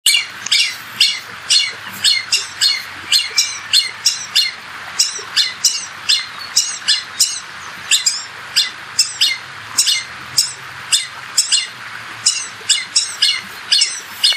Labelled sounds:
Black-bellied Whistling Duck (Dendrocygna autumnalis)
- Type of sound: alarm call
- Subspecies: autumnalis
- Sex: female, male
- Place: Setor Samambaia, mata seca, perto da UFG-Agronomia, Goiânia-Goiás, Brazil
- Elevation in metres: 750
- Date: 2018-01-05 06:30
- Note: O casal estava desesperado dentro de um tanque da psicultura da UFG, os filhotes estavam esgotados pois não conseguiam sair para fora do tanue. O guarda noturno havia contado 16 patinhos pelo horário da meia noite mas não tinha materiais para resgatá-los. Ao chegar pela manhã só haviam 8 filhotes exaustos. Consegui retirar 7. Quando sai de perto a mãe foi aquecê-los. Mais tarde o casal fora retirado da região dos tanques e levados ao lago próximo